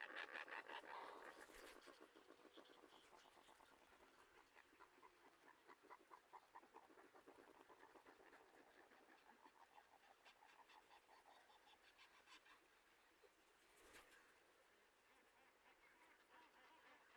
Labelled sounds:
Antarctic Petrel (Thalassoica antarctica)